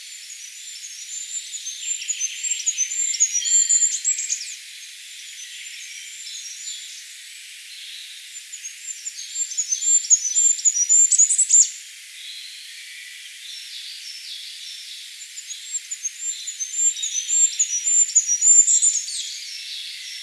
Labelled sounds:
Goldcrest (Regulus regulus)
- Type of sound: song